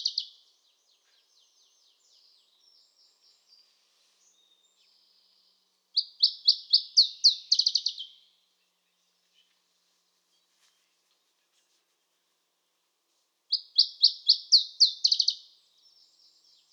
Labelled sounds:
Iberian Chiffchaff (Phylloscopus ibericus)
- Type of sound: song